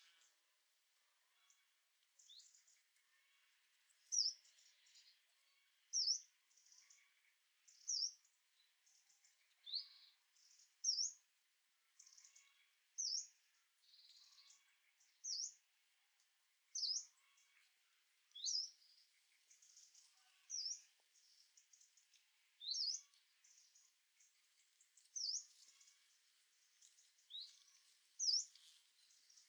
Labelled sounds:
Yellow-browed Warbler (Phylloscopus inornatus)
- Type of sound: call